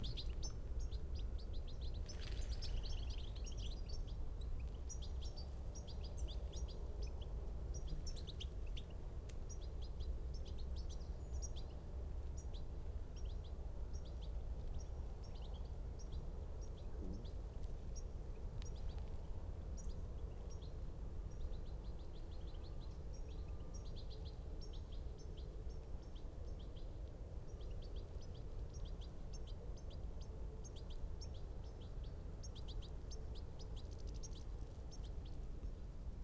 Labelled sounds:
European Goldfinch (Carduelis carduelis)
- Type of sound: call, flight call, wing beats
- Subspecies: carduelis
- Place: Ryedale District, (near West Heslerton), North Yorkshire, England, United Kingdom
- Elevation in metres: 170
- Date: 2020-09-10 08:33